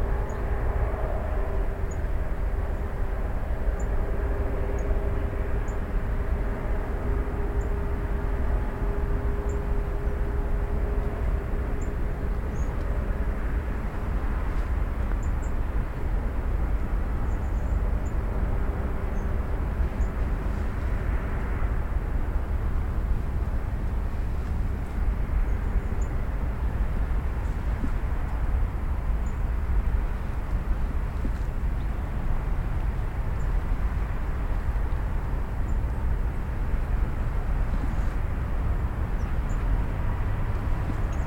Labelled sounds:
Common Firecrest (Regulus ignicapilla)
- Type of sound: call